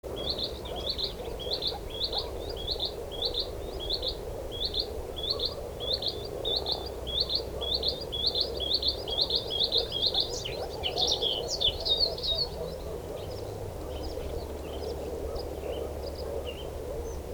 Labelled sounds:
Bluethroat (Luscinia svecica)
- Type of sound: song
- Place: Cheboksarskiy rayon, Chuvashia, Russian Federation
- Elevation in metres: 190
- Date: 2016-04-20 20:00
- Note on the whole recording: part 2